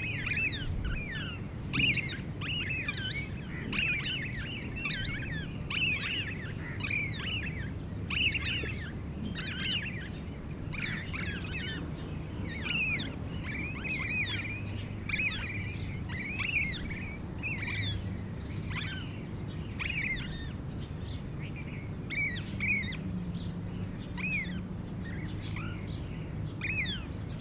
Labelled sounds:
Grey Hypocolius (Hypocolius ampelinus)
- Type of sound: call